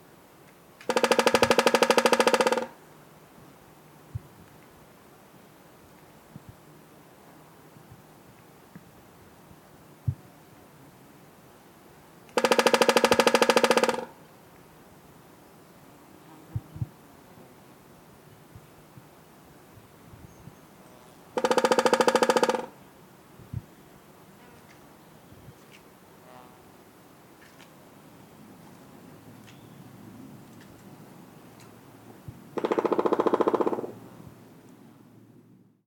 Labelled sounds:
Eurasian Three-toed Woodpecker (Picoides tridactylus)
- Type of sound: drumming
- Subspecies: alpinus
- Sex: female
- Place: Habkern BE, Switzerland
- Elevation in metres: 1500
- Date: 2021-07-21 13:00